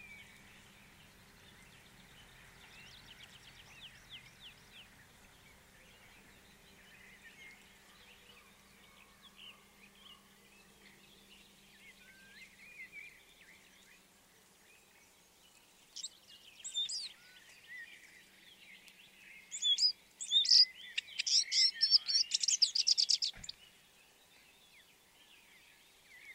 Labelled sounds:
Red-backed Shrike (Lanius collurio)